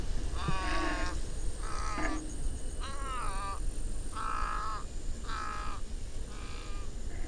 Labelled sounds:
Tricolored Heron (Egretta tricolor)
- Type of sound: flight call
- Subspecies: ruficollis
- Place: Minatitlan, refineria de SAnta Alejandrina, Veracruz, Mexico
- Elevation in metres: 40
- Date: 2019-02-08 10:30
- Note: wildtronics mono amplified Tascam DR05 audacity, normalized at -2 Db